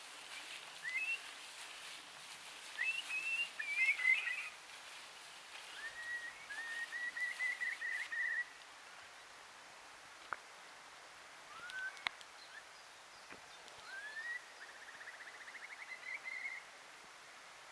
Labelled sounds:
Eurasian Curlew (Numenius arquata)
- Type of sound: flight call
- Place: Gedser Fuglestation (near Gedser), Guldborgsund Municipality, Region Zealand, Denmark
- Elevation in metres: 10
- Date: 2019-04-27 18:00